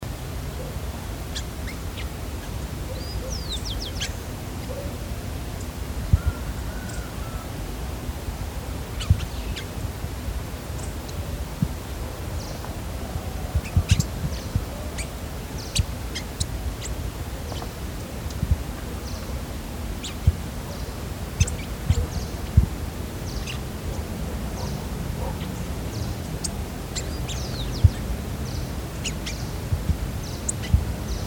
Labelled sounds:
Grey-crested Finch (Lophospingus griseocristatus)
- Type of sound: call
- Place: Cochabamba: 1.4 km NW Aiquile, Bolivia
- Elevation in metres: 2310
- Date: 2023-01-15 06:33